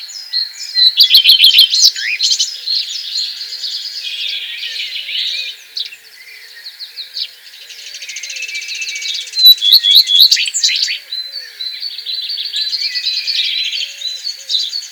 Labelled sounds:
Common Redstart (Phoenicurus phoenicurus)
- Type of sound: song